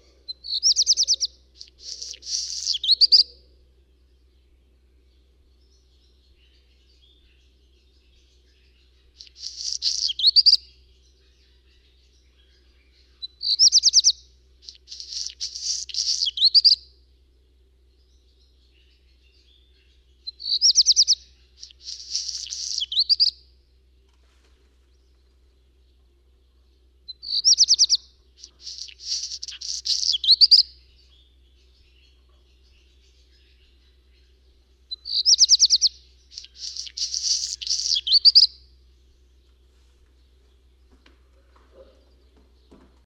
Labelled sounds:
Black Redstart (Phoenicurus ochruros)
- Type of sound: song